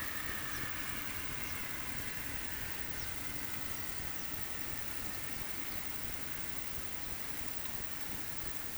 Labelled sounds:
Western Yellow Wagtail (Motacilla flava)
- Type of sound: call, flight call, nocturnal flight call
- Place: Arrondissement de Saumur (near Antoigné), Maine-et-Loire, Pays de la Loire, France
- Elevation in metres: 50
- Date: 2023-09-03 21:08
- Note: Emberiza schoeniclus ?